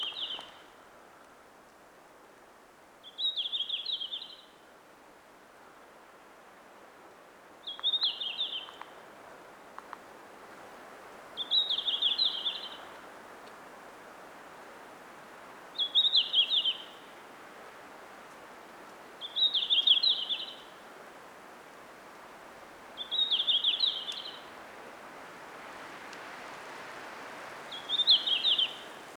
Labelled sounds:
Red-flanked Bluetail (Tarsiger cyanurus)
- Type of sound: song
- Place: Kuusamo (near Ahvenniemi), Koillismaa, Northern Ostrobothnia, Finland
- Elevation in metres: 260
- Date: 2022-07-22 16:00